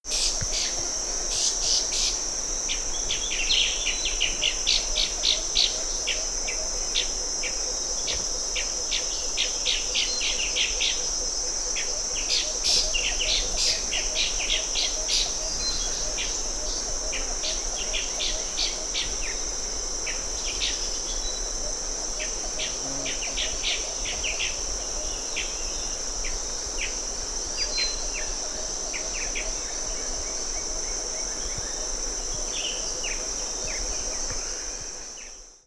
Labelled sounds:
Moustached Babbler (Malacopteron magnirostre)
- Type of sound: song
- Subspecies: cinereocapilla
- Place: Sarawak; Sri Aman Division, Batang Ai National Park, Lubang Baya field station, Malaysia
- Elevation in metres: 150
- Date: 2017-09-29 09:25
- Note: Field Number: SWK2017 JRS 40